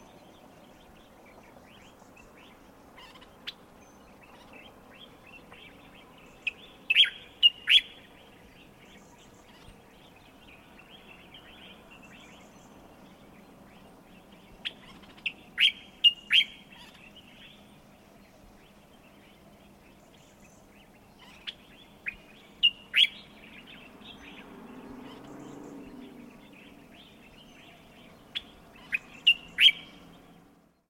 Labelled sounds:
Common Bulbul (Pycnonotus barbatus)
- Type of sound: call